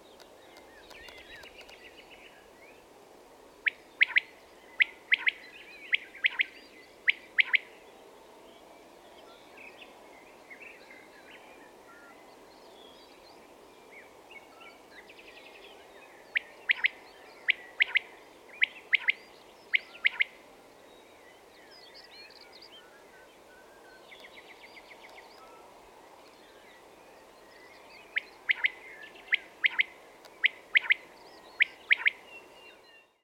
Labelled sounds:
Common Quail (Coturnix coturnix)
- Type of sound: song